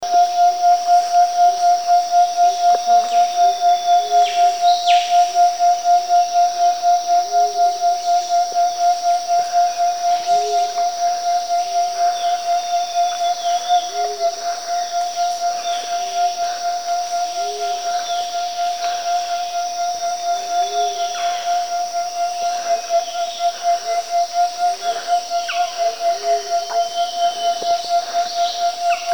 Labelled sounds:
Piping Bellbird (Ornorectes cristatus)
- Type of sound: song
- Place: Duibey Trail, Arfak Mountains, Indonesia
- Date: 2019-08-11 07:15